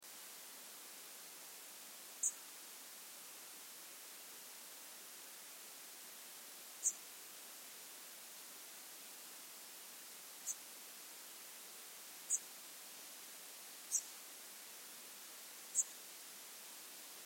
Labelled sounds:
European Robin (Erithacus rubecula)
- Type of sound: call
- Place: bos achter dorp, Vlieland, Netherlands
- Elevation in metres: 0
- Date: 2010-10-03